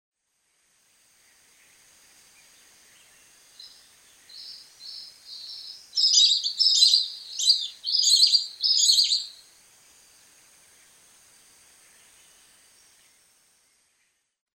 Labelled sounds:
Social Flycatcher (Myiozetetes similis)
- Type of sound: duet, song
- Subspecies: pallidiventris
- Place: Yacutinga Lodge, Andresito, Misiones, Argentina